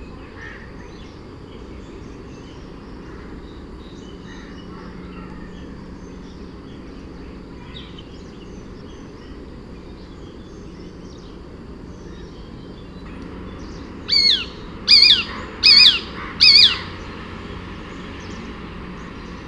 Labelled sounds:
Shikra (Accipiter badius)
- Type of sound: call